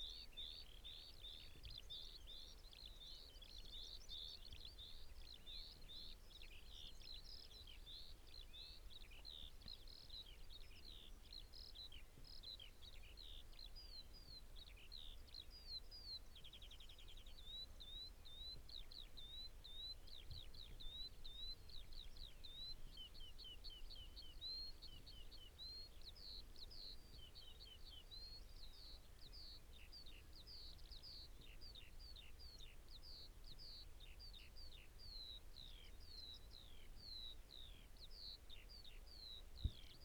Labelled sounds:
Eurasian Skylark (Alauda arvensis)
- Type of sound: song